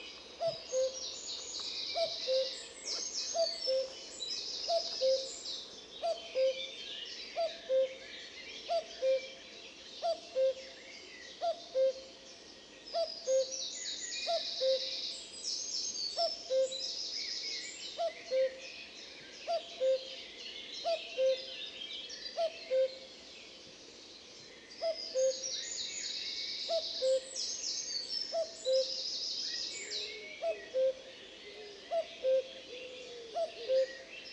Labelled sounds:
Common Cuckoo (Cuculus canorus)
- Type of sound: song
- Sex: male
- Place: Dampierre-en-Yvelines, Yvelines, Île-de-France, France
- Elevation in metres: 100
- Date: 2020-05-14 05:30